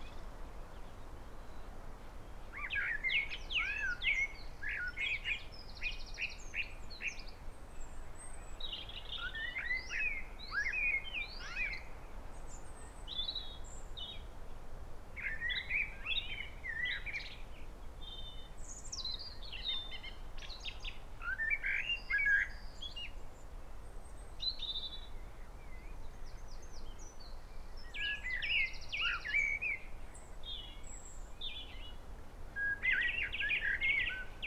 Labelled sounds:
Common Blackbird (Turdus merula)
- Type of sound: song